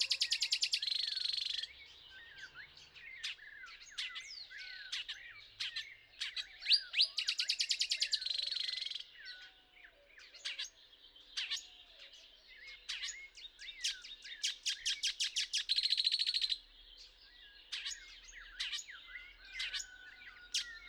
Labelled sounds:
White-throated Towhee (Melozone albicollis)
- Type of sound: song